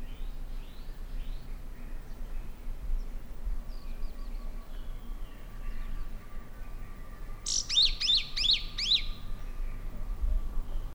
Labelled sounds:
Yellow-green Grosbeak (Caryothraustes canadensis)
- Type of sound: song